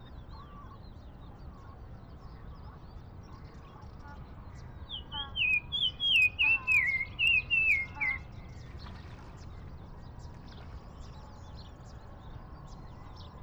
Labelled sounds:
Black-crowned Tchagra (Tchagra senegalus)